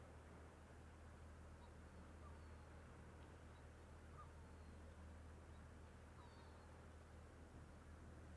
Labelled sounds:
Manx Shearwater (Puffinus puffinus)
- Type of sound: nocturnal flight call
- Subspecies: puffinus
- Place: Kinloch, Isle of Rum, Scotland, United Kingdom
- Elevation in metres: 10
- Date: 2021-04-01 22:51